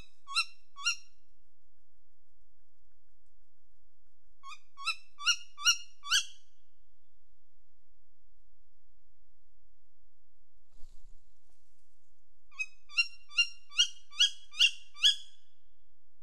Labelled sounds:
Tawny Owl (Strix aluco)
- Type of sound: call